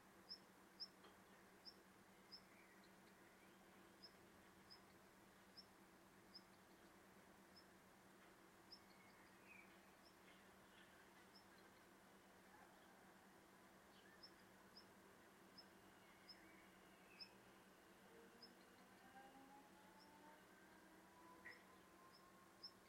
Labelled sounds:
Black Redstart (Phoenicurus ochruros)